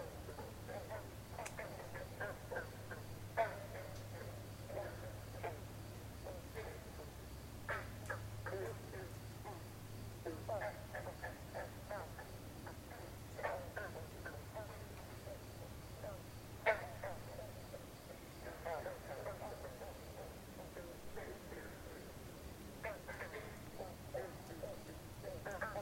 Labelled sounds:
Bronze Frog (Aquarana clamitans)
- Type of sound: advertisement call